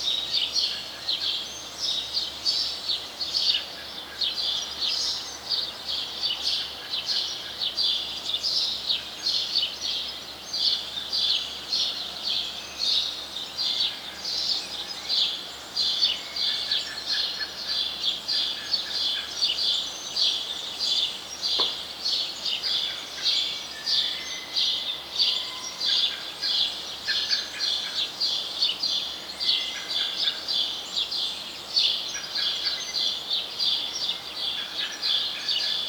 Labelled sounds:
House Sparrow (Passer domesticus)
- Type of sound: call